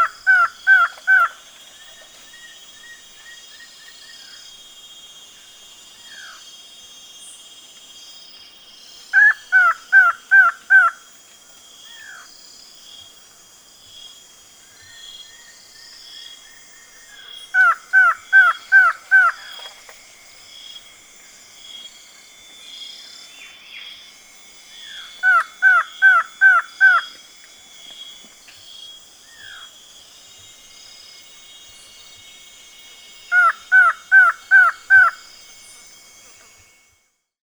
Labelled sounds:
White-shouldered Antshrike (Thamnophilus aethiops)
- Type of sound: song